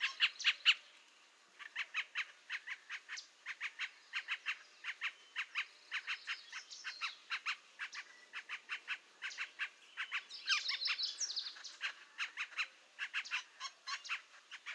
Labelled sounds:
Gila Woodpecker (Melanerpes uropygialis)
- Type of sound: call